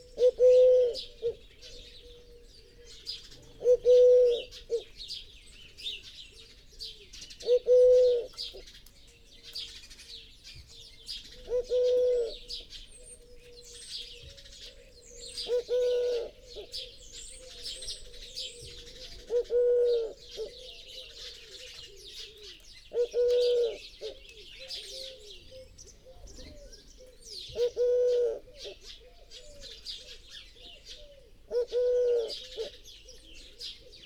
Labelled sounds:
Eurasian Collared Dove (Streptopelia decaocto)
- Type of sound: call